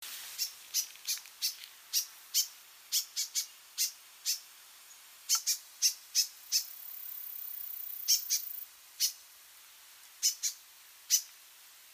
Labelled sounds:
Rufous Scrubbird (Atrichornis rufescens)
- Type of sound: song
- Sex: male
- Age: adult
- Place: Gloucester Tops, MidCoast Council, New South Wales, Australia
- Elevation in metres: 1300
- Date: 2017-10-26 06:30
- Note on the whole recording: Post edit: De wind: cross over frequency at 601 fundamental recovery at 5.8 artifact smoothing at 10.0 and a total reduction of 10. Normalization -3db. High Pass at 250hrz. De Noise reduction to -12db Beach forest . An adult skulking very low down in dense scrub and brackens. Extremely difficult to observe but its song is loud and impressive with an extraordinary repertoire of song notes. Gear: Zoom H5 recorder with a Sennheiser ME66 Shotgun mic